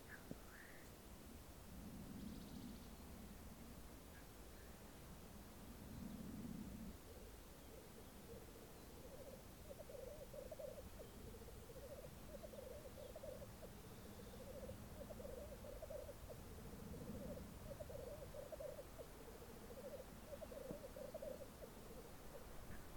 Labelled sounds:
Black Grouse (Lyrurus tetrix)
- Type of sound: song